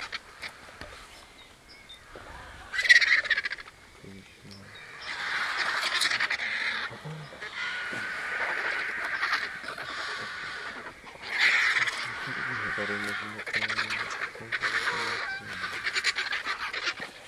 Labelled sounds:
Griffon Vulture (Gyps fulvus)
- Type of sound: call